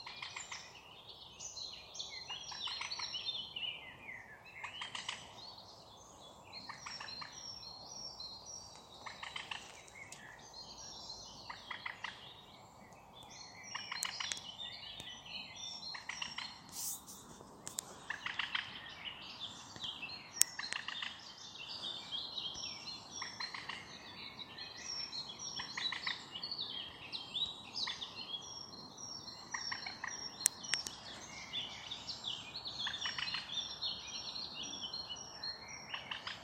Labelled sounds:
Common Moorhen (Gallinula chloropus)
- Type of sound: alarm call